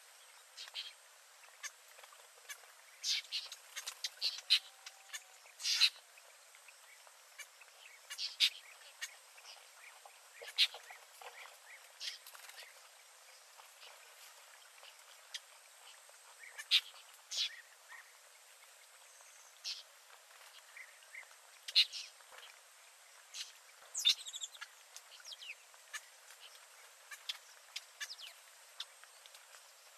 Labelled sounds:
Black-headed Weaver (Ploceus melanocephalus)